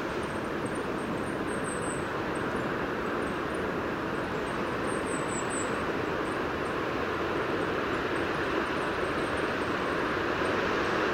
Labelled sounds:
Goldcrest (Regulus regulus)
- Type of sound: call